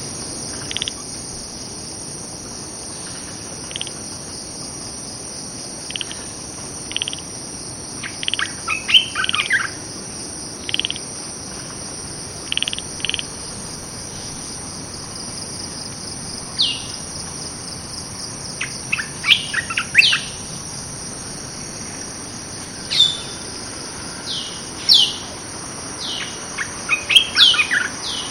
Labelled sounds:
Olive-winged Bulbul (Pycnonotus plumosus)
- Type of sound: song